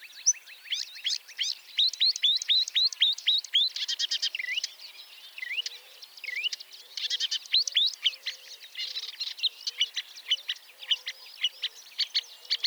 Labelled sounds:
Marsh Warbler (Acrocephalus palustris)